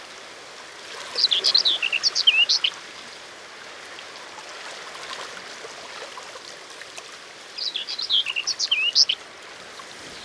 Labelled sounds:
Common Whitethroat (Curruca communis)
- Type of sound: song